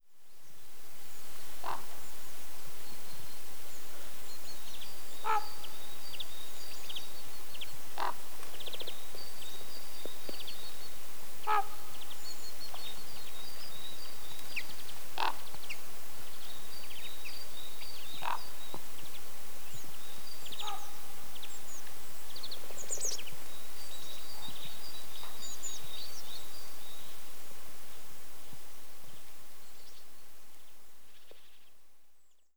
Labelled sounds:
Northern Raven (Corvus corax)
- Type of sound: flight call
- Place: Ruotila, Kouvola, Kymenlaakso, Finland
- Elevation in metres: 40
- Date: 2014-02-18 08:05